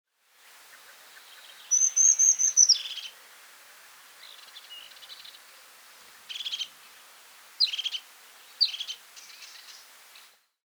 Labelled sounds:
European Crested Tit (Lophophanes cristatus)
- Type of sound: call, song
- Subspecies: weigoldi
- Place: Parque Natural Sierra de Andujar, Spain
- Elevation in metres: 550
- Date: 2014-04-05 7:00